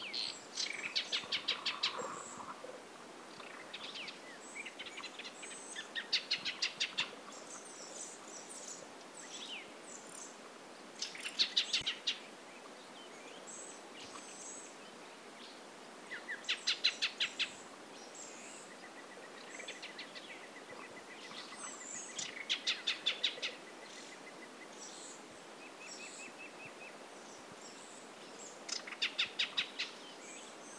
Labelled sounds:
Chestnut-vented Warbler (Curruca subcoerulea)
- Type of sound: song
- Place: Ventersdorp, Southern DC, North West, South Africa
- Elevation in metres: 1500
- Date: 2018-06-08 07:30
- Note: Microphone handling noise cut out. Well developed acacia thornveld. At 20 sec there is a call I cannot identify